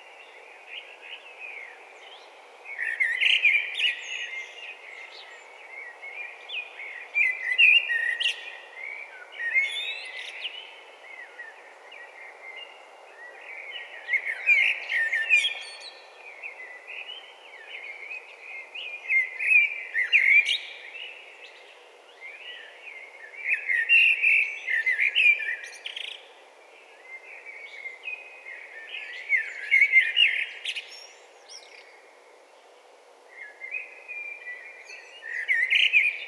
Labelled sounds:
Common Blackbird (Turdus merula)
- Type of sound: song